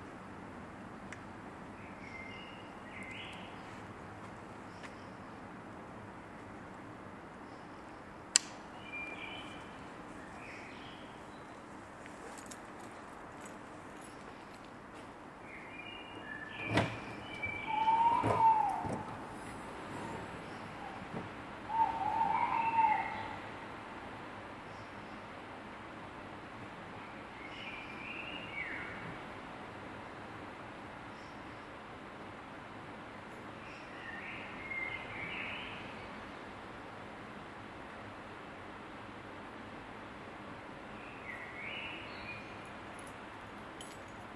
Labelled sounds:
Tawny Owl (Strix aluco)